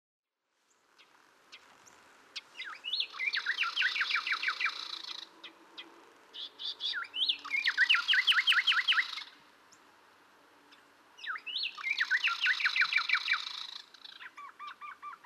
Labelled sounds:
Abyssinian Catbird (Sylvia galinieri)
- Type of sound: song
- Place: Dinsho Headquarters, Ethiopia
- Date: 2015-12-09 16:00